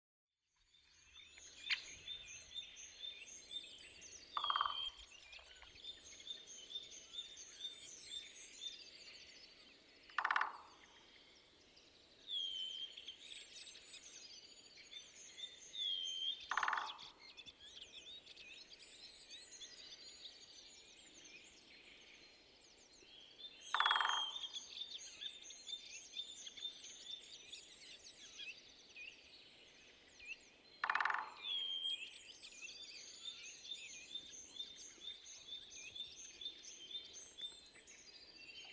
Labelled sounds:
Great Spotted Woodpecker (Dendrocopos major)
- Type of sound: drumming
- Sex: male
- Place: Helgøya, Ringsaker, Hedmark, Norway
- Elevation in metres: 280
- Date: 2016-05-01 05:16